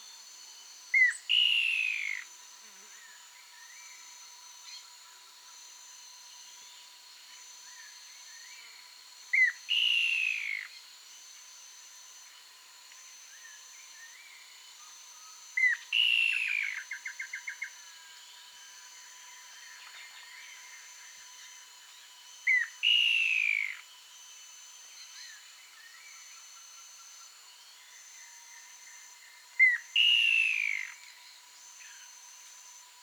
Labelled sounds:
Riparian Antbird (Cercomacroides fuscicauda)
- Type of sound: call, song
- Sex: male
- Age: adult
- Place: Extrema, Bolivia
- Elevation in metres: 260
- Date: 2022-09-26 8:00
- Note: bird hiding in dense scrub